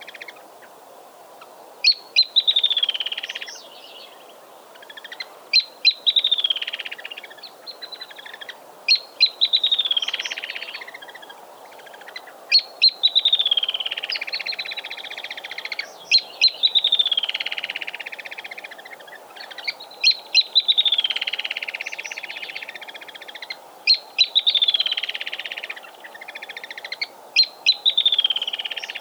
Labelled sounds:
Creamy-crested Spinetail (Cranioleuca albicapilla)
- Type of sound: song